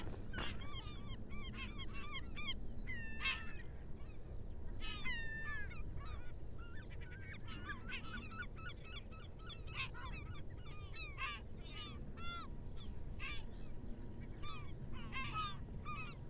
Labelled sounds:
European Herring Gull (Larus argentatus)
- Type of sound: call, flight call
- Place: Ryedale District (near Helperthorpe), North Yorkshire, England, United Kingdom
- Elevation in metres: 100
- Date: 2016-04-26 07:18
- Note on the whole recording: Herring gull calls ... not filtered ... parabolic ... background noise ... birds on ploughed field